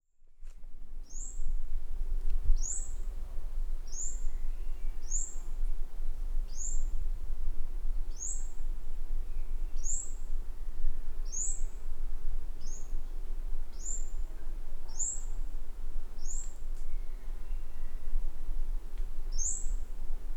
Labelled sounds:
Madeira Firecrest (Regulus madeirensis)
- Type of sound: call
- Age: adult
- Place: Ilha (near Santana), Madeira, Portugal
- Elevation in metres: 900
- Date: 2022-08-24 18:00
- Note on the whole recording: Calls of firecrest. Habitat: laurisilva forest